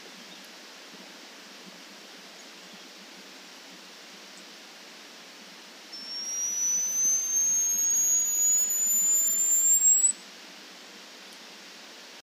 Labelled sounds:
Barred Fruiteater (Pipreola arcuata)